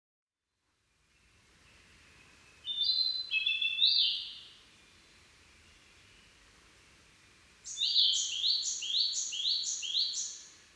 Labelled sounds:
Narcissus Flycatcher (Ficedula narcissina)